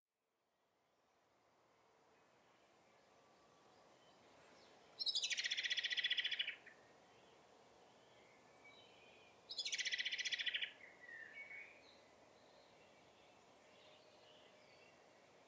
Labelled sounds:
Common Blackbird (Turdus merula)
- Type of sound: alarm call
- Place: Arnhem, Arnhem, Gelderland, Netherlands
- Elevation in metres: 10
- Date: 2017-03-13 06:26
- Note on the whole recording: slightly abberant alarm-call